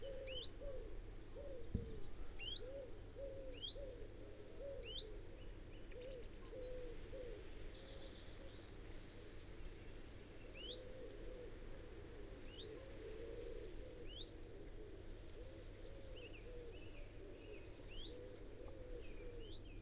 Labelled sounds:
Common Chiffchaff (Phylloscopus collybita)
- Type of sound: call
- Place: Ryedale District (near Helperthorpe), North Yorkshire, England, United Kingdom
- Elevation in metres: 80
- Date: 2016-07-16 05:47